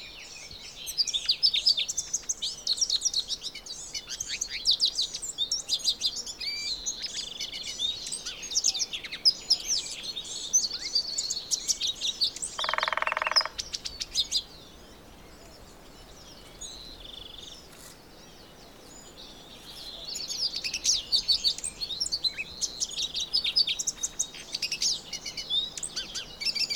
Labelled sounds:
Lawrence's Goldfinch (Spinus lawrencei)
- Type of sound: song